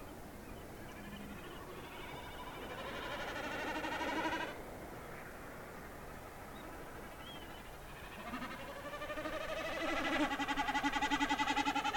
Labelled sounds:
Common Snipe (Gallinago gallinago)